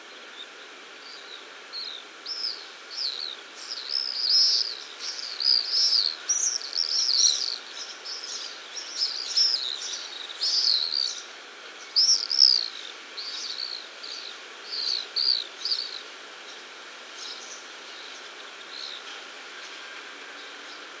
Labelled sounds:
Pacific Swift (Apus pacificus)
- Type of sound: flight call
- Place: Parfenovka, Irkutsky District, Irkutskaya oblast', Russian Federation
- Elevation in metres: 420
- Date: 2019-06-17 05:00